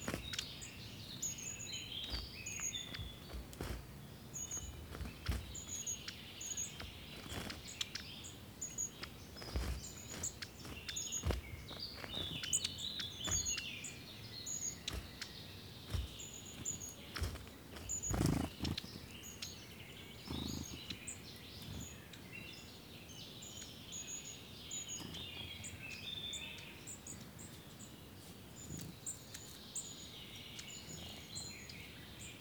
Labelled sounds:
Long-tailed Tit (Aegithalos caudatus)